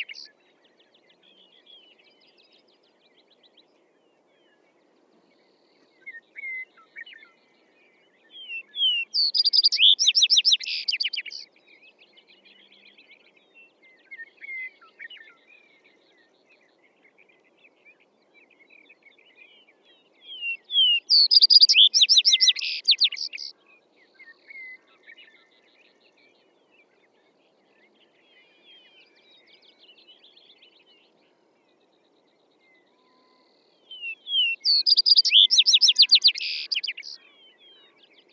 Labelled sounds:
Vesper Sparrow (Pooecetes gramineus)
- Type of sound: song